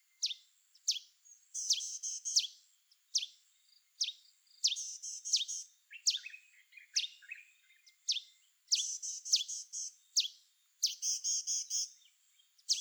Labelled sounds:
Rufescent Prinia (Prinia rufescens)